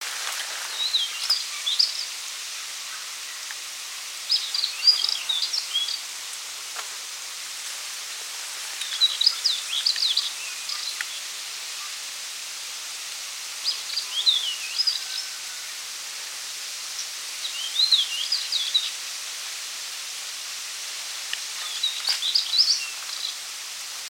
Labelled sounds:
Spectacled Warbler (Curruca conspicillata)
- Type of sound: song
- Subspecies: orbitalis
- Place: Monte Gordo NP, Sao Nicolau, Cape Verde
- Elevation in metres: 1000
- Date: 2019-01-28 10:30